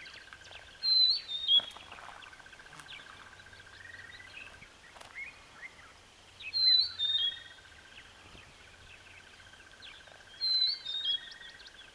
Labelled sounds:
Rufous-naped Lark (Mirafra africana)
- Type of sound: call